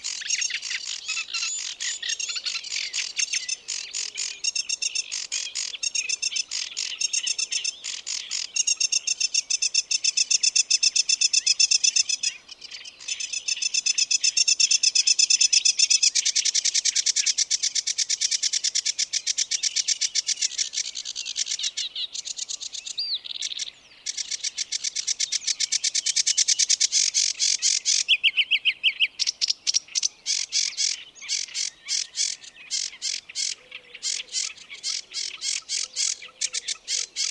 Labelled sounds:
Sedge Warbler (Acrocephalus schoenobaenus)
- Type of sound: song